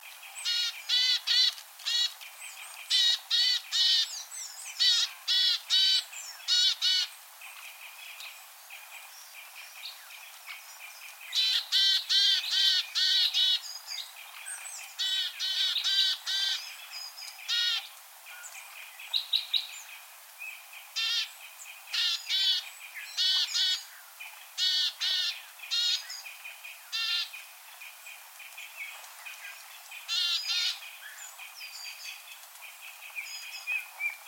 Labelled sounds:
Willow Tit (Poecile montanus)
- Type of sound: call
- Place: Grünenbergpass, Bern, Switzerland
- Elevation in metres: 1600
- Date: 2016-12-07 15:00